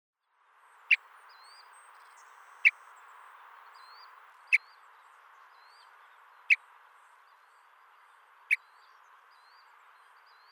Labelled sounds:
Western Meadowlark (Sturnella neglecta)
- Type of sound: call
- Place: Tijuana Slough NWR, trail from south end of 5th street, Imperial Beach, California, United States
- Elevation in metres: 0
- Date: 2011-06-12 08:11